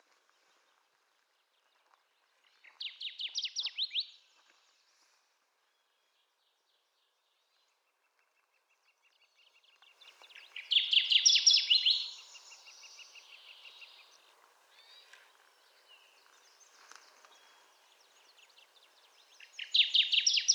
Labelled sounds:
Kirtland's Warbler (Setophaga kirtlandii)
- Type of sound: song